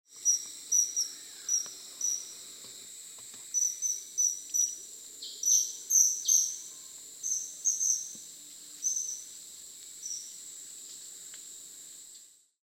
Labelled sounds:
Blue-eared Kingfisher (Alcedo meninting)
- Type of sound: call
- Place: Lower Kinabatangan River, Sabah, Borneo, Malaysia
- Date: 2017-02-12 11:00